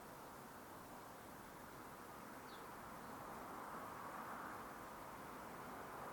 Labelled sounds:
Ortolan Bunting (Emberiza hortulana)
- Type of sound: nocturnal flight call
- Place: Kreisfreie Stadt Kaiserslautern (near Kaiserslautern), Rheinland-Pfalz, Germany
- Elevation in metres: 280
- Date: 2021-09-03 05:30